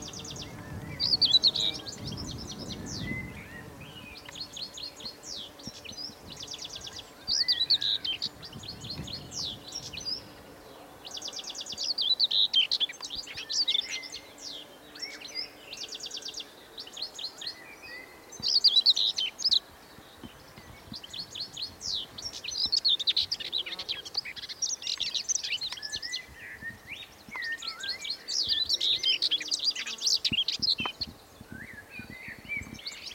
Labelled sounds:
Common Whitethroat (Curruca communis)
- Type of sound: ecstatic song, song
- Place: Inch, County Cork, Ireland
- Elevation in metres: 20
- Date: 2018-05-16 13:28
- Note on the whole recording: A few bursts of mostly crystallised song, with some more varied elements/mimicry, with some ecstatic song in flight near the end as it fortuitously flew over the road